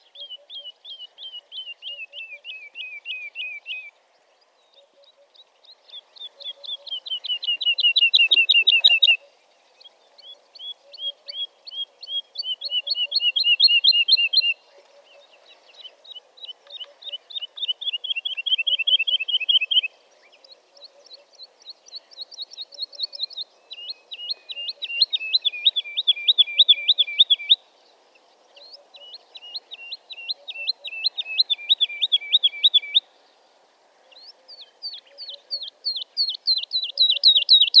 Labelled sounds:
Woodlark (Lullula arborea)
- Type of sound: song